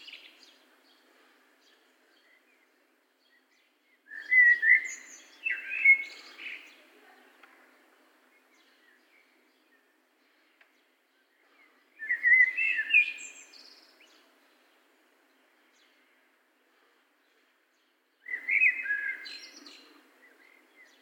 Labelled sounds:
Common Blackbird (Turdus merula)